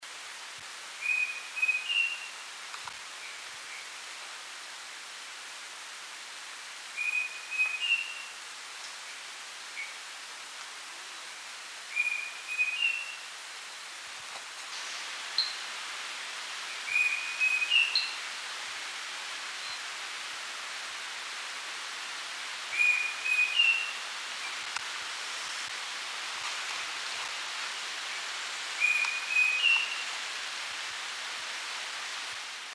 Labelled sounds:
Brown-banded Antpitta (Grallaria milleri)
- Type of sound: song
- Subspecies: milleri
- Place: Hacienda Las Cruces, area La Ceja-Toche, Mpio Ibague, Tolima, Colombia
- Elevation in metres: 2500
- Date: 1998-06-18 08:46